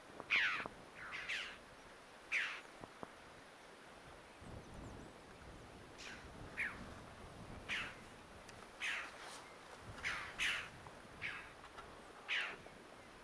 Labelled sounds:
Red-billed Chough (Pyrrhocorax pyrrhocorax)
- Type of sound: flight call
- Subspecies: barbarus
- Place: Oukaimeden, Al Haouz, Marrakesh-Safi, Morocco
- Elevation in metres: 2600
- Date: 2022-03-04 09:00